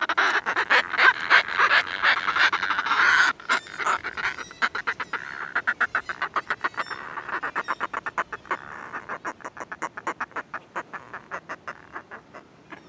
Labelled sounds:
Northern Fulmar (Fulmarus glacialis)
- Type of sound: call